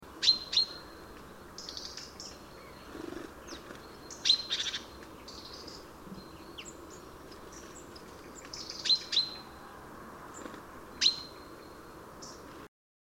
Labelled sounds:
Great Tit (Parus major)
- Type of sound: call
- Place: Saint-Albin-de-Vaulserre, Isère, Auvergne-Rhône-Alpes, France
- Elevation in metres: 320
- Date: 2019-01-01 08:00